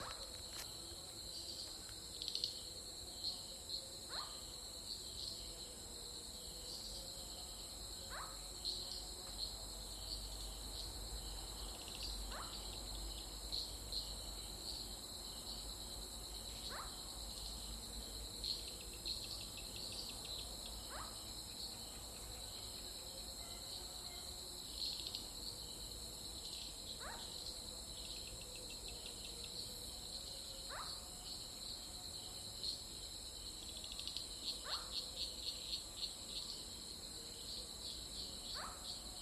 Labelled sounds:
Indian Scops Owl (Otus bakkamoena)
- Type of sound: call
- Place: Baduraliya Bus Stand (near Kamburawala), Kalutara, Western Province, Sri Lanka
- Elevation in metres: 30
- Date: 2020-04-01 07:00